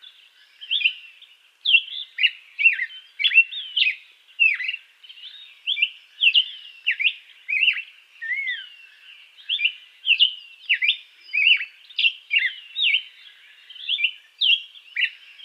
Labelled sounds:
Black-headed Grosbeak (Pheucticus melanocephalus)
- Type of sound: dawn song